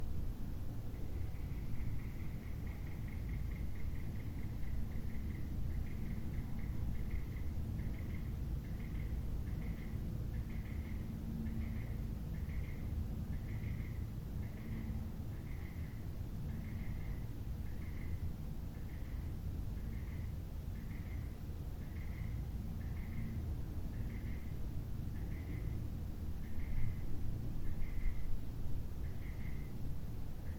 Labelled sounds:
Common Moorhen (Gallinula chloropus)
- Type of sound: alarm call
- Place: Region Hannover (near Uetze), Niedersachsen, Germany
- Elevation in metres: 60
- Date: 2021-05-08 03:15
- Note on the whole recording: Olympus LS-P2 - recording not modified. Recorded at the edge of the village. Bird was calling several times during the night. Sounds also like turdus merula or a little like coturnix coturnix